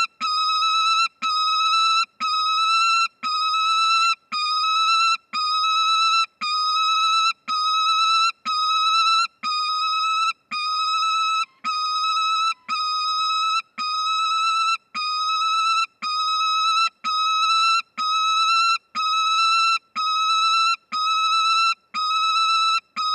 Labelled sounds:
Peregrine Falcon (Falco peregrinus)
- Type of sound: call